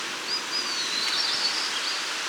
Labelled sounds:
Taiwan Fulvetta (Fulvetta formosana)
- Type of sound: song
- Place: Guanwu, Taiwan
- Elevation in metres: 2300
- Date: 2020-06-11 06:00